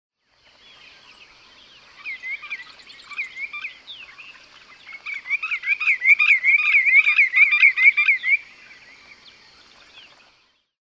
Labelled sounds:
Greater Yellowlegs (Tringa melanoleuca)
- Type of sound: song
- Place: River Lakes Conservation Area near Viera, Brevard Co, Florida, United States
- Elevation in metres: 0
- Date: 2018-03-30 08:27
- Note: not seen vocalizing from among dozens of yellowlegs along river